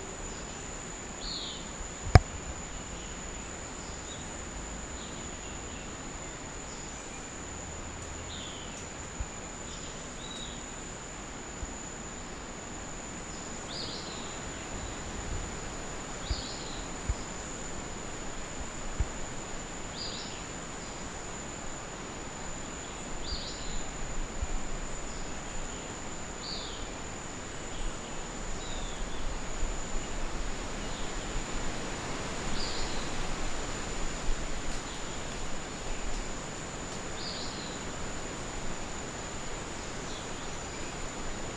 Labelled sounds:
Caribbean Elaenia (Elaenia martinica)
- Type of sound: song